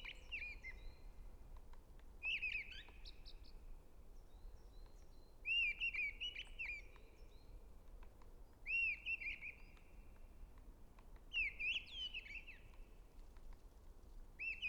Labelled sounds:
Mistle Thrush (Turdus viscivorus)
- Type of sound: song